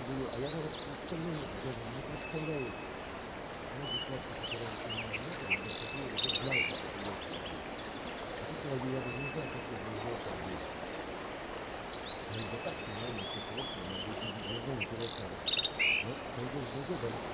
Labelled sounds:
Black-faced Bunting (Emberiza spodocephala)
- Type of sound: song